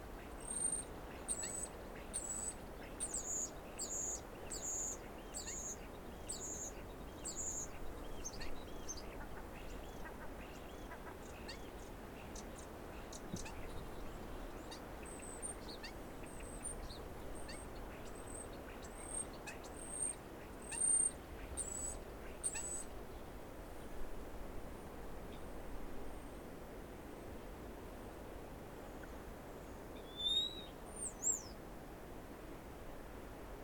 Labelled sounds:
Common Starling (Sturnus vulgaris)